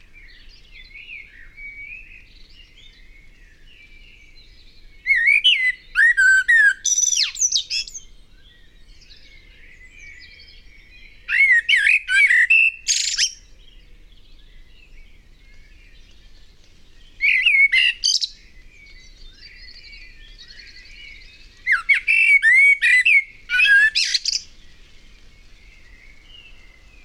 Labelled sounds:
Common Blackbird (Turdus merula)
- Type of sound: song